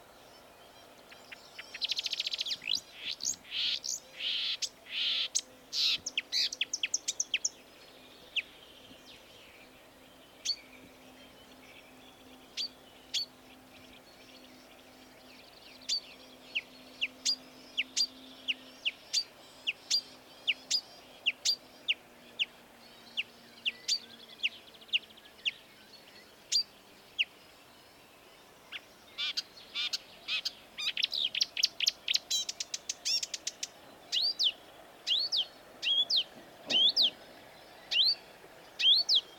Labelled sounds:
Marsh Warbler (Acrocephalus palustris)
- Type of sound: imitation, song
- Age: adult
- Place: Gmina Bojanowo (near Gościejewice), Powiat rawicki, wielkopolskie, Poland
- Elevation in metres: 100
- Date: 2022-06-05 07:08
- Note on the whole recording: Arable land. Bird singing from a shrub and reeds along a canal. No edit. The same bird as on XC799216